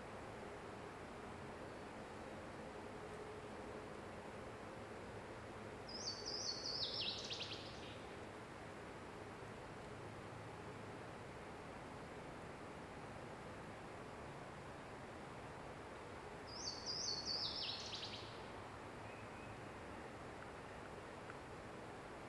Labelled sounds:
Louisiana Waterthrush (Parkesia motacilla)
- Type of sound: song